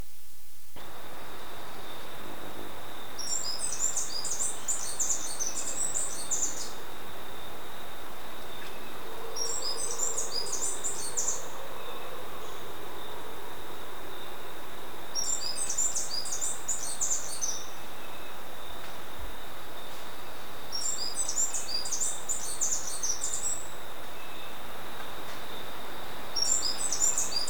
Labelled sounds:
Andean Emerald (Uranomitra franciae)
- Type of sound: song
- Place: Cañón del río Barbas, Filandia, Quindío, Colombia
- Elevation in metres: 1800
- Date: 2007-11-18 11:00
- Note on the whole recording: Second part of XC238516 Two birds singing in understory of low Montane humid forest. Weather: Cloudy. Code: OHM008A_1459 Amazilia franciae 0540 Equipment: Marantz PMD 222 with Sennheiser ME 66, TDK 60 SA-II